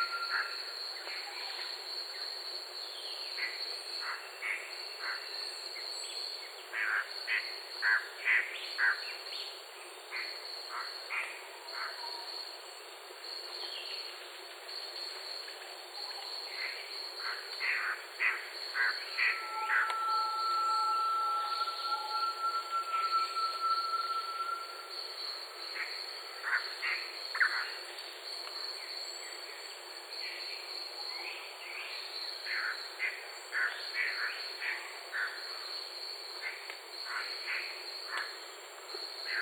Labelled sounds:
Grey Antbird (Cercomacra cinerascens)
- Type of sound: song